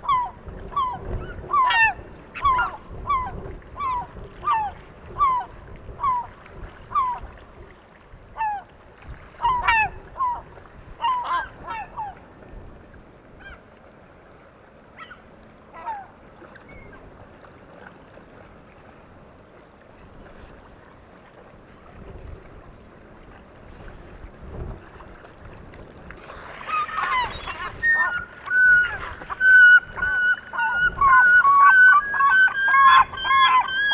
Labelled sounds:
Glaucous Gull (Larus hyperboreus)
- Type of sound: call